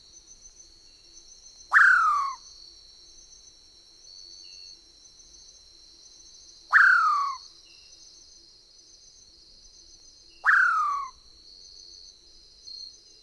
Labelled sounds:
Ocellated Poorwill (Nyctiphrynus ocellatus)
- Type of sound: song
- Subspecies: ocellatus
- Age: adult
- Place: Poções, State of Bahia, Brazil
- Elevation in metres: 900
- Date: 2023-03-01 19:30